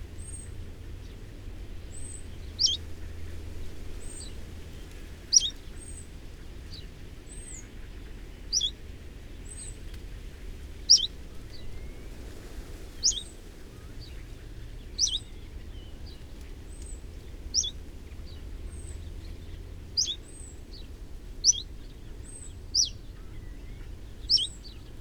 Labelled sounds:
Common Chiffchaff (Phylloscopus collybita)
- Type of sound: call